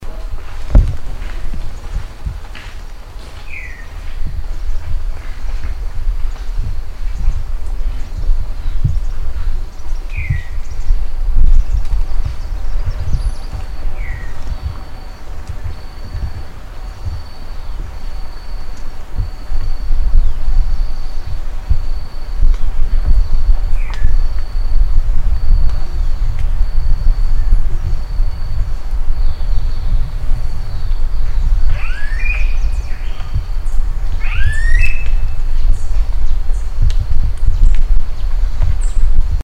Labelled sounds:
Chestnut-crowned Antpitta (Grallaria ruficapilla)
- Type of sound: song
- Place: Municipio El Calvario (Meta), Colombia
- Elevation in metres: 2100
- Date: 2012-03-03 09:22